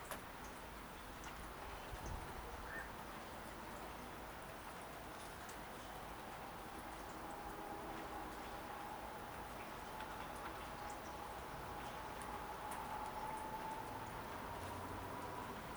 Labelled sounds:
Black-crowned Night Heron (Nycticorax nycticorax)
- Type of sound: flight call, nocturnal flight call
- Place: Dresden, Dresden, Sachsen, Germany
- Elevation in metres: 110
- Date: 2019-05-12 02:27
- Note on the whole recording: Nocturnal recording in the city, Olympus LS14. High Pass filter applied with cut off freq. 500 Hz